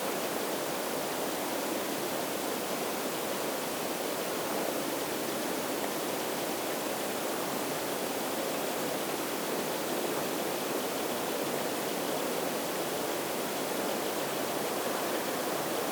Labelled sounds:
Great Horned Owl (Bubo virginianus)
- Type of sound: song